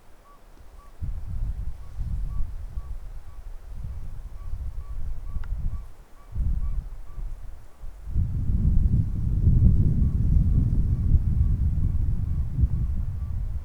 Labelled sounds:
Northern Saw-whet Owl (Aegolius acadicus)
- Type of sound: song